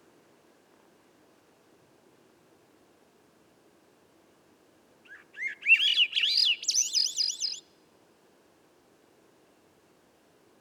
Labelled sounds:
Swainson's Thrush (Catharus ustulatus)
- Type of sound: song